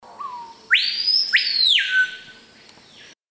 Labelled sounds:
Screaming Piha (Lipaugus vociferans)
- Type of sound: song
- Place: Wayabo, French Guiana
- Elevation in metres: 40
- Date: 2012-08-17 09:30